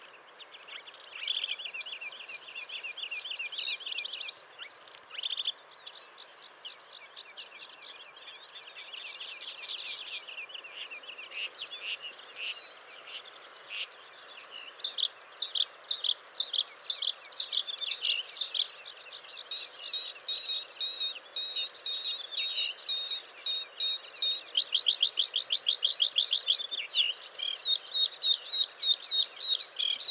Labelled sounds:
Bluethroat (Luscinia svecica)